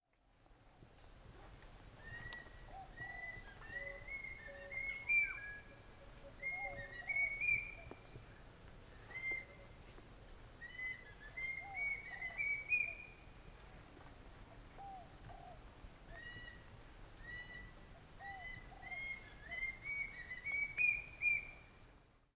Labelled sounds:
Banded Bay Cuckoo (Cacomantis sonneratii)
- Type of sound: song
- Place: Tmat Boey, Preah Vihear Province, Cambodia
- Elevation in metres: 70
- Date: 2019-12-18 09:00
- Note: Bird perched in clearing in dry woodland, singing after playback